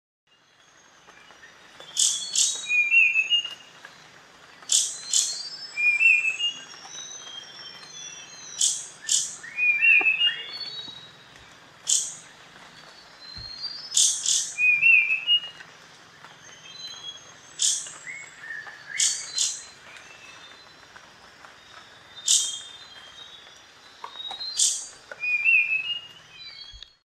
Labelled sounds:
Large Niltava (Niltava grandis)
- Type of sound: song
- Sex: male
- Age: adult
- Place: Fraser's Hill, Pahang, Malaysia
- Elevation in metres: 1100
- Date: 2021-04-28 08:00
- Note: Audio extracted from video footage using Adobe Media Encoder